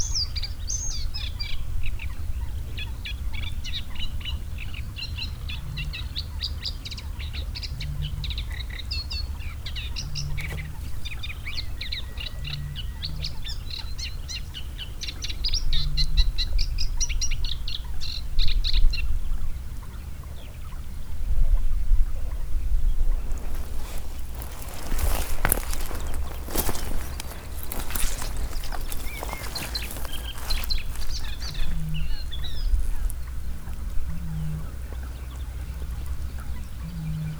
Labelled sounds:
Moustached Warbler (Acrocephalus melanopogon)
- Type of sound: song